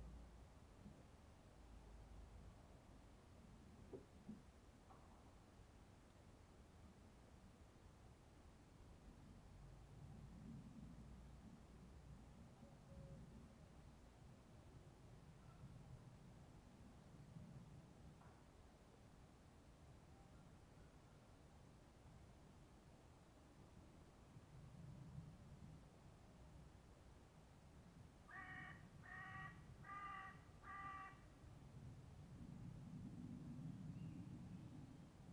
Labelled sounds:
Carrion Crow (Corvus corone)
- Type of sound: call